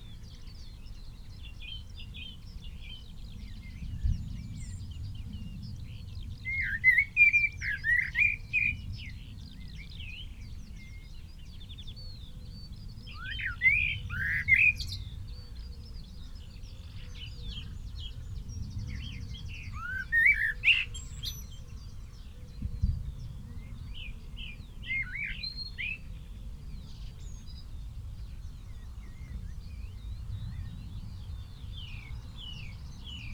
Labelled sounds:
Common Blackbird (Turdus merula)